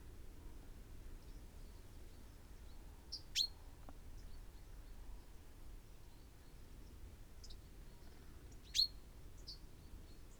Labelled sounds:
Common Chaffinch (Fringilla coelebs)
- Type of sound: call